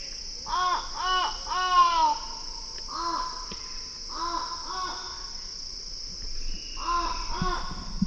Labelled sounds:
Brown-headed Crow (Corvus fuscicapillus)
- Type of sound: call
- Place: Kota Waisai, Kabupaten Raja Ampat, Papua Barat, Indonesia
- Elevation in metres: 30
- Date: 2017-09-05 12:00